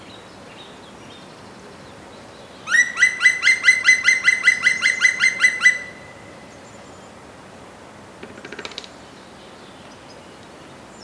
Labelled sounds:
Black Woodpecker (Dryocopus martius)
- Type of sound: song
- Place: Arrondissement Antwerpen (near Kalmthout), Antwerp, Flanders, Belgium
- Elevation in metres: 20
- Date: 2022-02-26 10:00